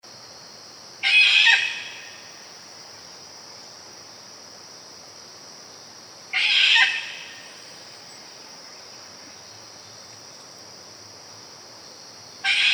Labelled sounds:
Sulphur-crested Cockatoo (Cacatua galerita)
- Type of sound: call
- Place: Arfak Mountains, Vogelkop, Papua, Indonesia
- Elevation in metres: 400
- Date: 2009-07-11 08:00